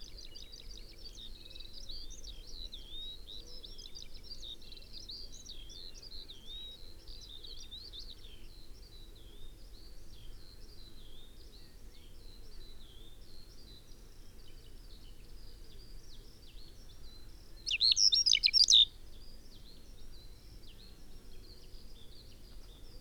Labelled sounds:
Eurasian Skylark (Alauda arvensis)
- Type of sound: song